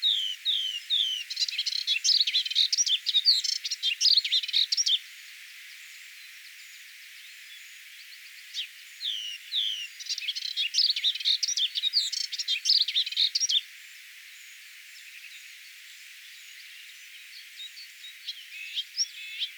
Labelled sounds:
Melodious Warbler (Hippolais polyglotta)
- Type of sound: mimicry/imitation, song
- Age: adult
- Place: Assels Zuid, Drongen, Belgium
- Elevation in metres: 10
- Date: 2022-05-27 10:14
- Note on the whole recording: Regionally rare Hippolais singing in birch scrub edge. Strophe's start around 0:34 sounds Bluethroat-ish and around 1:01 Sparrow-ish. Same bird at XC727174 High-Pass Filter at 2000 Hz with 48dB roll-off